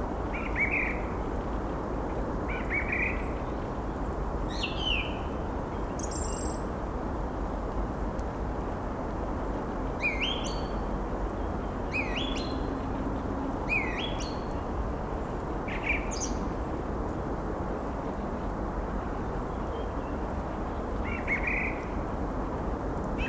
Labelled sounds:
Song Thrush (Turdus philomelos)
- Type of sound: song